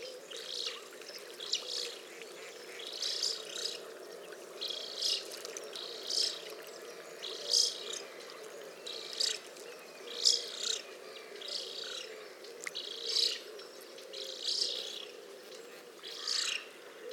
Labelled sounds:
Eurasian Spoonbill (Platalea leucorodia)
- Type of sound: call